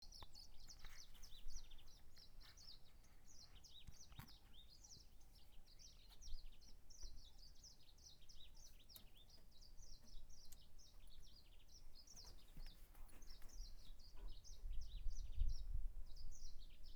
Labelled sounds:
Reichenow's Seedeater (Crithagra reichenowi)
- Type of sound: song
- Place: Serengeti, Mara Region, Tanzania
- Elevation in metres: 1500
- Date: 2017-02-13 06:30
- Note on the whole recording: Recording not modified. Recording made from balcony of tented room adjacent to acacia savannah. Bird singing from canopy of nearby acacia tree